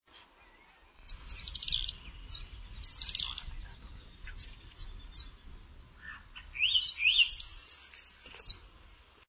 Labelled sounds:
Fork-tailed Flycatcher (Tyrannus savana)
- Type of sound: call, song
- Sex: female, male
- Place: Estancia La Candelaria, Buenos Aires, Argentina
- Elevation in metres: 30
- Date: 1987-10-27 11:00
- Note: Songs (rattles) or calls of one flycatcher perched in a low tree